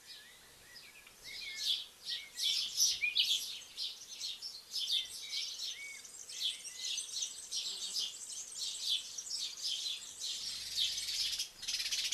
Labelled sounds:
House Sparrow (Passer domesticus)